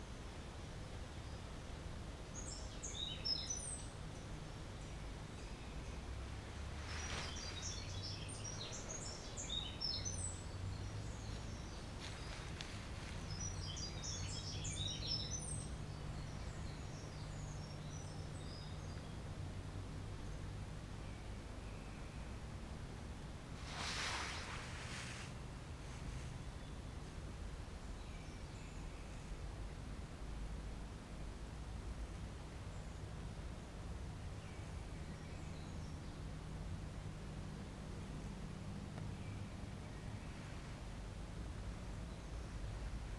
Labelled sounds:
Rufous-browed Wren (Troglodytes rufociliatus)
- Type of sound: song